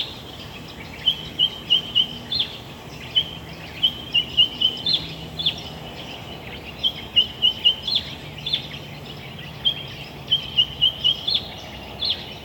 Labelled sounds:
White-throated Honeyeater (Melithreptus albogularis)
- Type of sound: dawn song